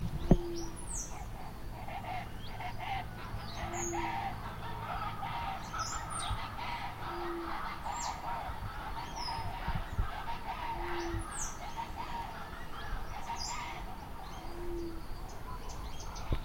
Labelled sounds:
White-throated Quail-Dove (Zentrygon frenata)
- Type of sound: song
- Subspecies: subgrisea
- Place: Reserva El Tundo, Sozoranga, Loja, Ecuador
- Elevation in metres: 1700
- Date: 2020-02-07 09:45